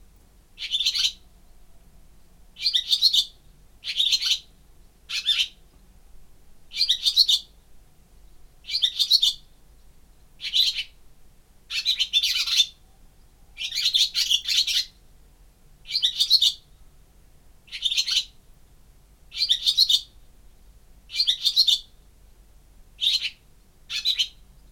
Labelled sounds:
Barn Swallow (Hirundo rustica)
- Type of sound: call